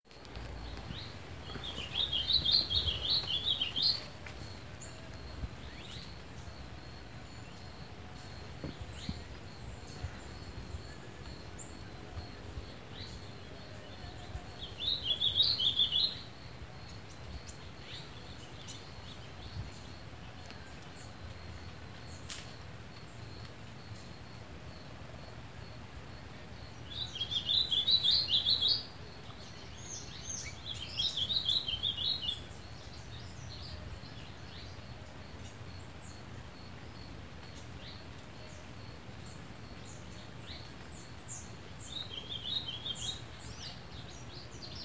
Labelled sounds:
Brown-capped Vireo (Vireo leucophrys)
- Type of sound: song
- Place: Reserva La Romera, Sabaneta, Antioquia, Colombia
- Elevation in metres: 1900
- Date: 2018-03-25 09:00